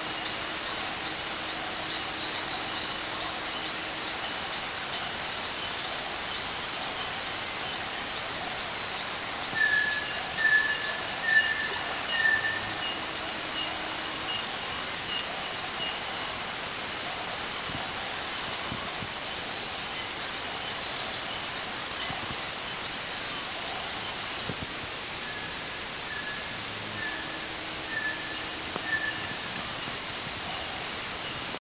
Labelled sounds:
Bartlett's Tinamou (Crypturellus bartletti)
- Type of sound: song